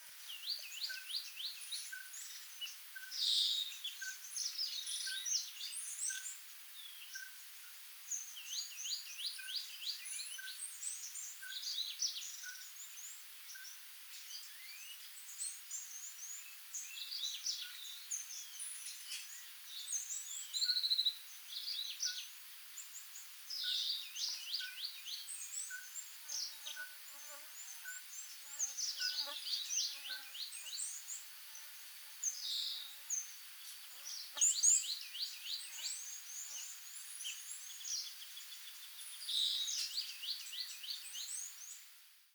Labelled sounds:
Yellow Penduline Tit (Anthoscopus parvulus)
- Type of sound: song
- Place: Dindefelo-Segou, Kédougou, Senegal
- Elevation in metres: 160
- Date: 2018-02-26 16:00
- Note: Single bird singing regularly from high up in a tree, while feeding